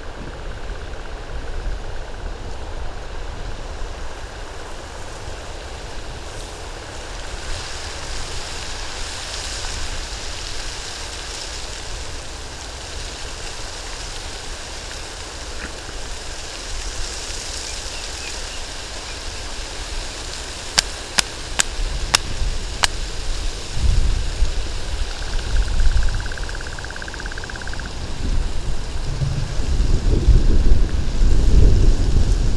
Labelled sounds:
European Nightjar (Caprimulgus europaeus)